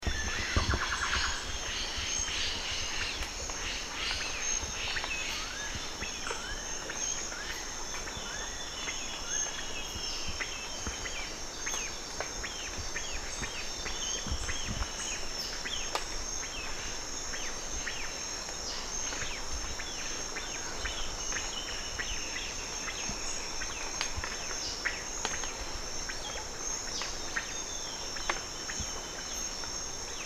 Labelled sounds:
Red-throated Piping Guan (Pipile cujubi)
- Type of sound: call
- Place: Itaituba, Para, Brazil
- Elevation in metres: 160
- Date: 2013-08-21 08:30